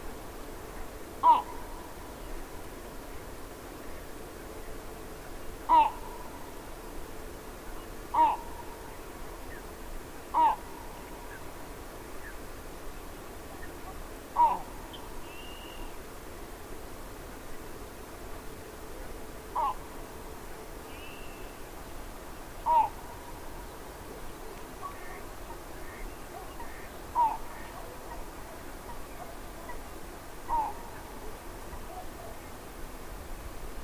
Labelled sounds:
Eurasian Bittern (Botaurus stellaris)
- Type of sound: nocturnal flight call